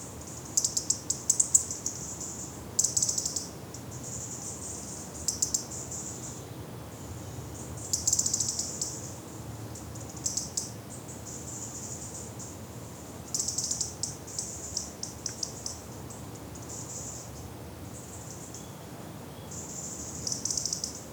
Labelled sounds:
European Robin (Erithacus rubecula)
- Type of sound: call